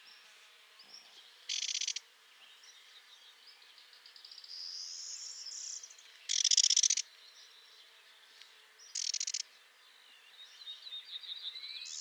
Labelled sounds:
Spectacled Warbler (Curruca conspicillata)